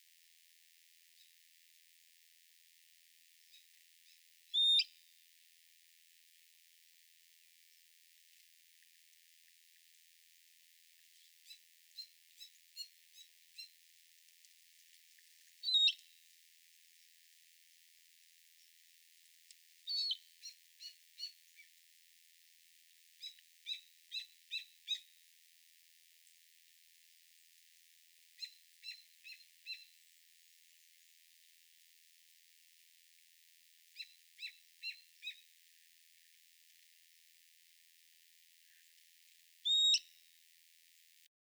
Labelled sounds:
Northern Beardless Tyrannulet (Camptostoma imberbe)
- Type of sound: call